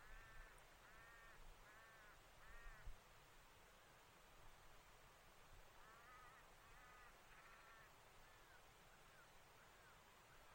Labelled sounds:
Black Francolin (Francolinus francolinus)